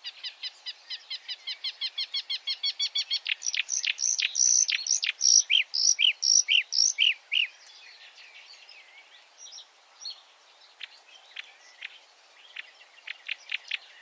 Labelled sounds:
Marsh Warbler (Acrocephalus palustris)
- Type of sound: song